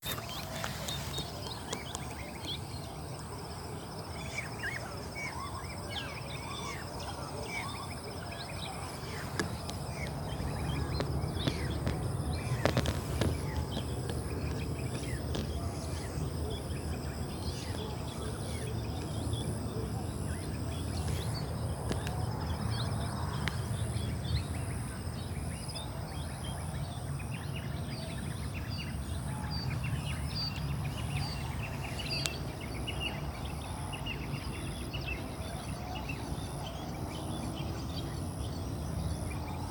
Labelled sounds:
Chestnut-breasted Mannikin (Lonchura castaneothorax)
- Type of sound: song
- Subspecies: castaneothorax
- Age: adult, juvenile
- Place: Charles Darwin University, Darwin Municipality, Northern Territory, Australia
- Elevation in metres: 10
- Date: 2021-04-22 07:07
- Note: faint tinkling vocalisations, hard to discern